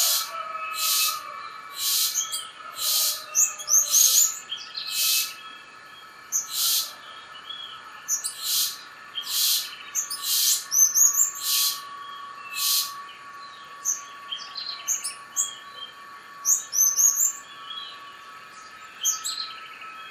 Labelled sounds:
Crowned Slaty Flycatcher (Griseotyrannus aurantioatrocristatus)
- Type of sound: song